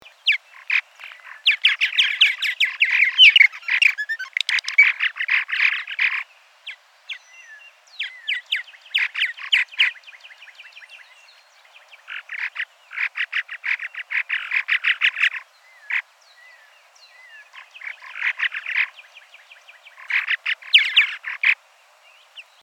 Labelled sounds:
Purple Martin (Progne subis)
- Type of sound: call, song
- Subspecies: subis
- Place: Headquarters, White River NWR, Arkansas Co., Arkansas, United States
- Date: 2009-04-27 10:00
- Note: in this cut mostly male call, some male song, and some female call